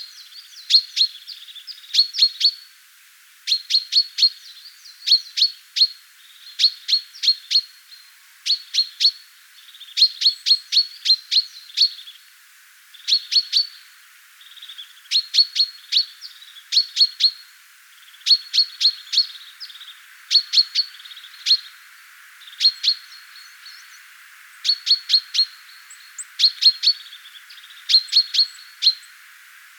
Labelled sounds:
Common Chaffinch (Fringilla coelebs)
- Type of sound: alarm call